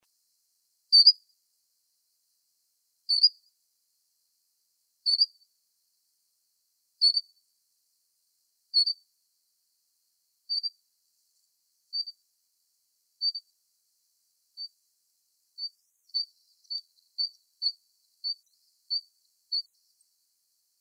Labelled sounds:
Dwarf Tinamou (Taoniscus nanus)
- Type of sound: call
- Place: Alto Paraíso de Goiás, Goiás, Brazil
- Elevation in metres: 1375
- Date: 2015-09-03 08:30